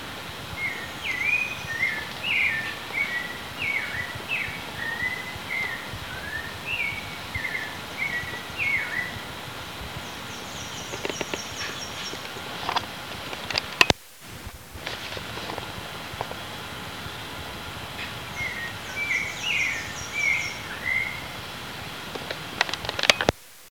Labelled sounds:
Clay-colored Thrush (Turdus grayi)
- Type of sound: song